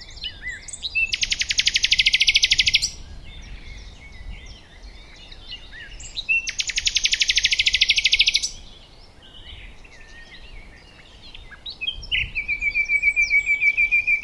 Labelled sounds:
Common Nightingale (Luscinia megarhynchos)
- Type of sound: song